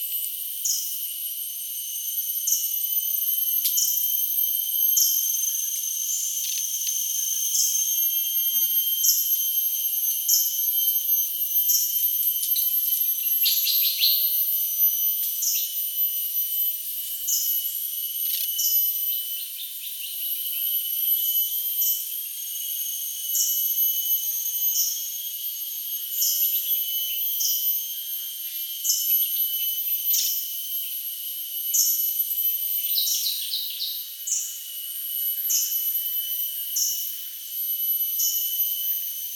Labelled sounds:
Arctic Warbler (Phylloscopus borealis)
- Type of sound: call
- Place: Bukit Timah Nature Reserve, Singapore
- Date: 2020-01-16 10:08
- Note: Double-note call